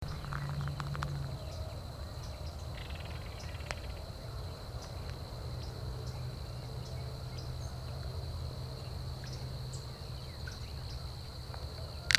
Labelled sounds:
Belted Kingfisher (Megaceryle alcyon)
- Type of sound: call
- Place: El Tizatillo, near Tegucigalpa, Honduras
- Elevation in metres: 1300
- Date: 2016-10-30 07:00